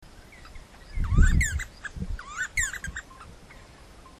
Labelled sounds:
D'Arnaud's Barbet (Trachyphonus darnaudii)
- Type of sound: song
- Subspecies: boehmi
- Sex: female, male
- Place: Sultan Hamud, Kenya
- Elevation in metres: 1300
- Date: 2011-01-24 17:00